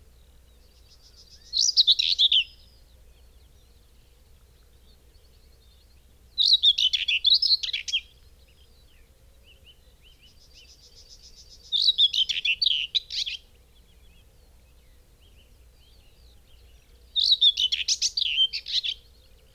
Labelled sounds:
Common Whitethroat (Curruca communis)